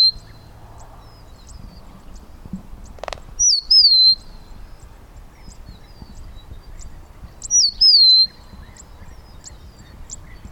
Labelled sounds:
Rufous-naped Lark (Mirafra africana)
- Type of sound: call